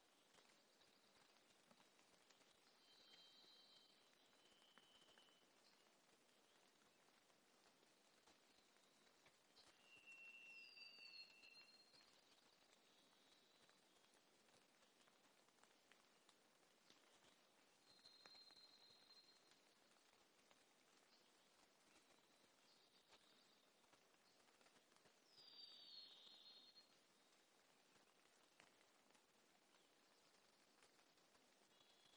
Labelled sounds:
Varied Thrush (Ixoreus naevius)
- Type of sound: song